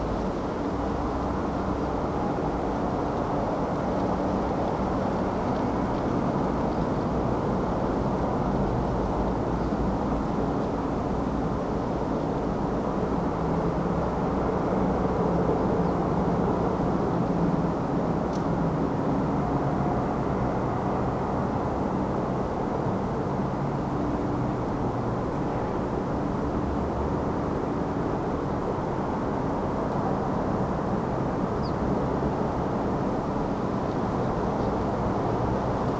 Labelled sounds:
Western Yellow Wagtail (Motacilla flava)
- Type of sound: nocturnal flight call
- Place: Mouroux, Seine-et-Marne, Île-de-France, France
- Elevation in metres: 140
- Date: 2023-09-15 04:00